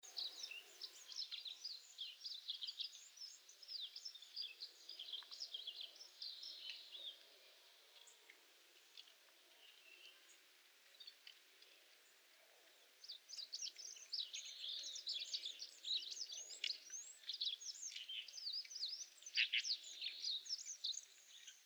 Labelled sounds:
Olive-backed Pipit (Anthus hodgsoni)
- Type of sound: subsong
- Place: Haiwan Forest Park, Fengxian, Shanghai, China
- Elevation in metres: 0
- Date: 2023-04-08 13:54